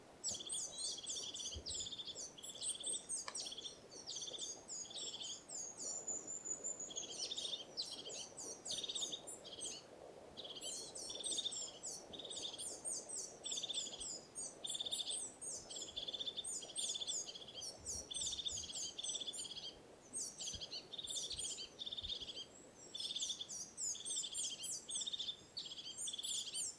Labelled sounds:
European Crested Tit (Lophophanes cristatus)
- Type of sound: song
- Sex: male
- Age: adult
- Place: Gmina Łabowa (near Uhryń), nowosądecki, Lesser Poland Voivodeship, Poland
- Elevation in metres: 900
- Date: 2022-03-19 17:30